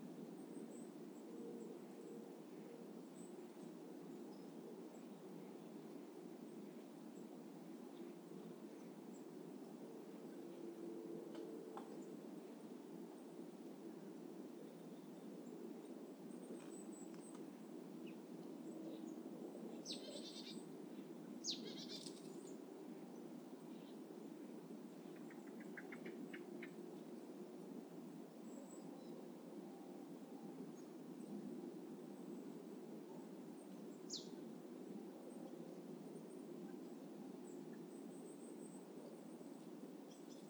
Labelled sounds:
Marsh Tit (Poecile palustris)
- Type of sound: call